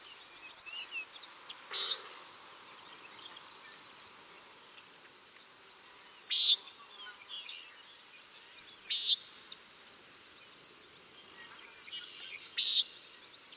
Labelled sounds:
Common Nighthawk (Chordeiles minor)
- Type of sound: song